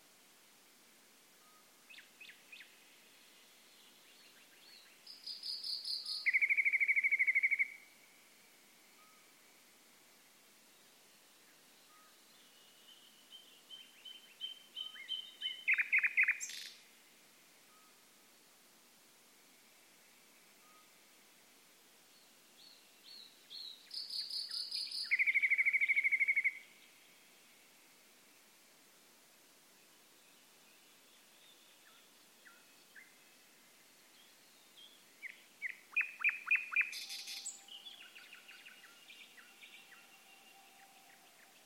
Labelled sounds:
Common Nightingale (Luscinia megarhynchos)
- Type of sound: song